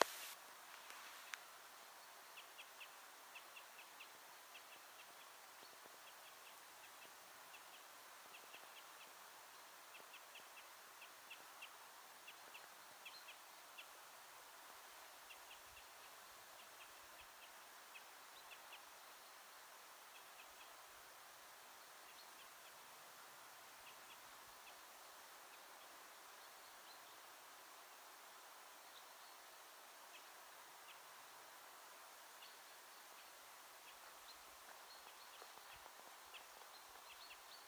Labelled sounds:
Red Crossbill (Loxia curvirostra)
- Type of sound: call, flight call
- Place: Lake Leqinat, Albania
- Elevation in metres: 1400
- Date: 2017-10-30 13:00
- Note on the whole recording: Main bird giving excitement calls (and what sounds like a barely audible fraction of song at one point). Towards the end of the recording a flock of three birds fly over giving flight calls. Birds are Bohemian or Type B crossbills (which appear to be the resident birds in the area)